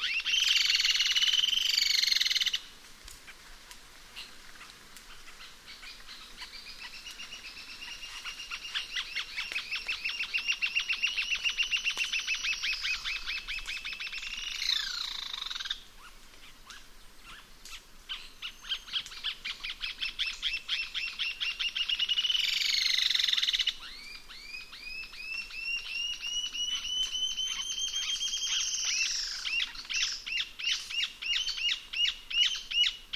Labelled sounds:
Rufous-tailed Jacamar (Galbula ruficauda)
- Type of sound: song and call